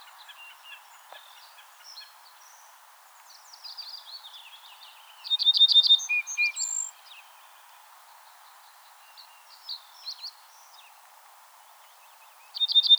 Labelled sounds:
Little Bunting (Emberiza pusilla)
- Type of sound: song